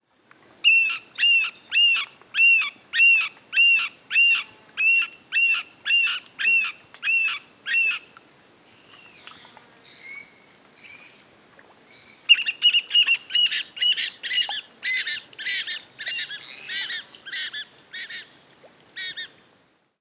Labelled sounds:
Common Redshank (Tringa totanus)
- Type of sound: alarm call
- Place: Tiab, Hormozgan Province, Iran
- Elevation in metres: 0
- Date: 2019-12-04 12:15
- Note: Same bird as XC515987